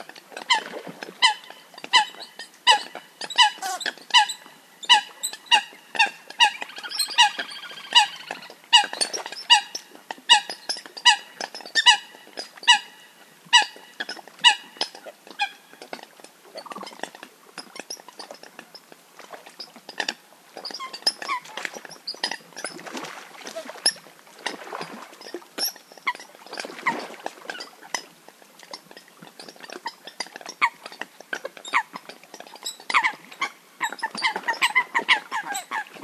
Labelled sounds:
Eurasian Coot (Fulica atra)
- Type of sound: call
- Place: La Puebla del Río, Sevilla, Andalucía, Spain
- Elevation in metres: 10
- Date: 2016-02-03 01:30
- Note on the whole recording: The birds were in a large but shallow pond, with plenty of aquatic vegetation on the shores. The main bird on this recording is the eurasian coot. Other species can be heard for example at: Red-knobbed coot (Fulica cristata): 0:03 Common moorhen (Gallinula chloropus): 3:20, 4:01, 7:31 Purple swamphen (Porphyrio porphyrio): 6:30